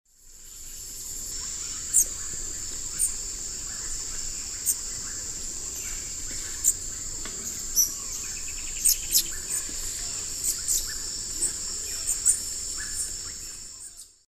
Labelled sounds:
Purple Honeycreeper (Cyanerpes caeruleus)
- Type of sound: call, calls
- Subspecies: microrhynchus
- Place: Orellana: Laguna Añangu ('Napo Wildlife Center'), s-bank Río Napo, Ecuador
- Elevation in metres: 235